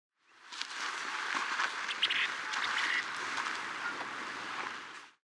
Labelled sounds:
Two-banded Plover (Charadrius falklandicus)
- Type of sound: song
- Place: Laguna Verde, Porvenir, XII Región, Chile
- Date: 2018-12-11 14:30